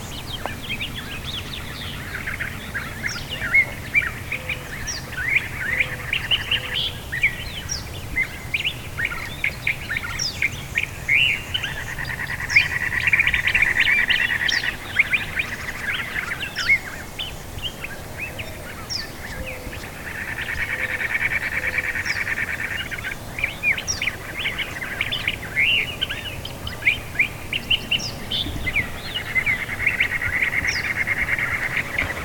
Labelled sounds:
Curve-billed Thrasher (Toxostoma curvirostre)
- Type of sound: song
- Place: Biosphere 2, Pinal County, Arizona, United States
- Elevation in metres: 1200
- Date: 2018-02-16 08:11
- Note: Recorded about 300 meters from the Biosphere 2 casitas. Equipment: Sony PCM-M10 recorder and a Sennheiser ME67 microphone. Edits: trimmed and normalized to -3 dB